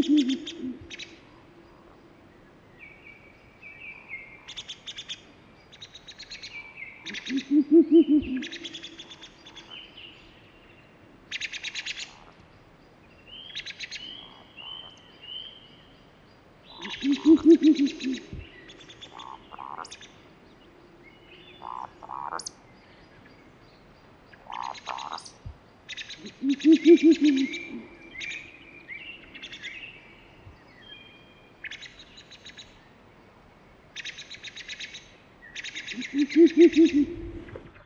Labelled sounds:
Ural Owl (Strix uralensis)
- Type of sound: song